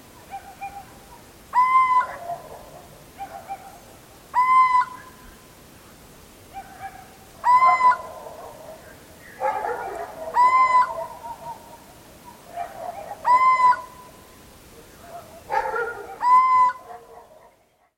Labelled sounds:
Little Owl (Athene noctua)